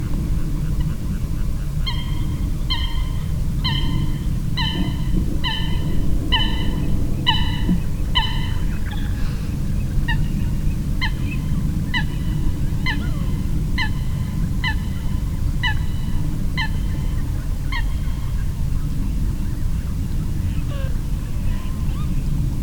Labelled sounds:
Eurasian Coot (Fulica atra)
- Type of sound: call
- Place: Le Plessis-Lastelle, Manche, Normandie, France
- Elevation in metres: 0
- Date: 2018-04-26 22:15